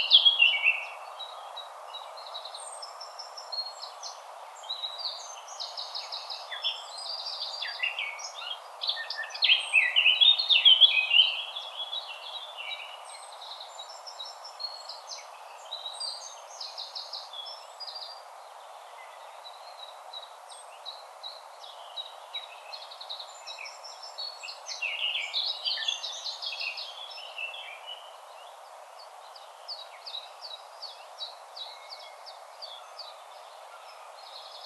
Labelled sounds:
Eurasian Blackcap (Sylvia atricapilla)
- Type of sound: song